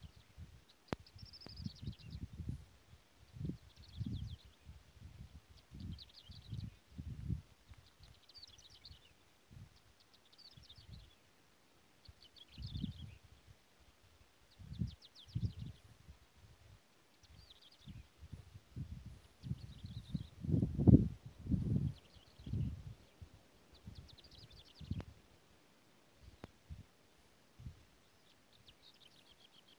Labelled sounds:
Greater Short-toed Lark (Calandrella brachydactyla)
- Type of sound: song